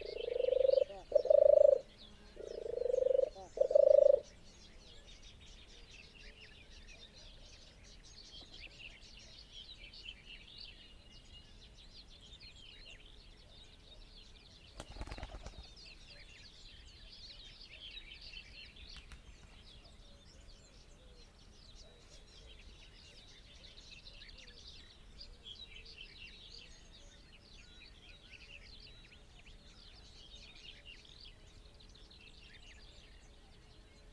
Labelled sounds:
European Turtle Dove (Streptopelia turtur)
- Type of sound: song